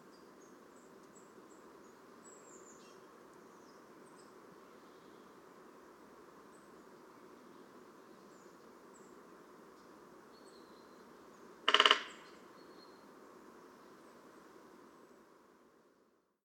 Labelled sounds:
Great Spotted Woodpecker (Dendrocopos major)
- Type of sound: drumming